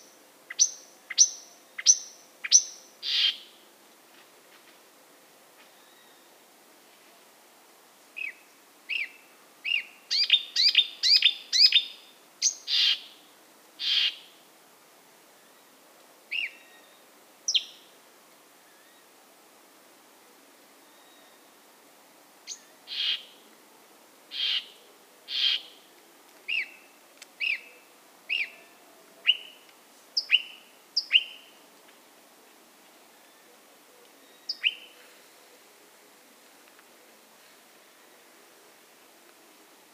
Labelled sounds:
Marsh Warbler (Acrocephalus palustris)
- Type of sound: song